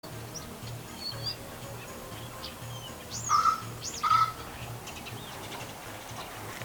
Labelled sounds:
Common Pheasant (Phasianus colchicus)
- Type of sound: song
- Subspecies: turcestanicus
- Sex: male
- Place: Chinaz, Chinaz District, Tashkent Province, Uzbekistan
- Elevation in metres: 260
- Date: 2014-05-12 11:00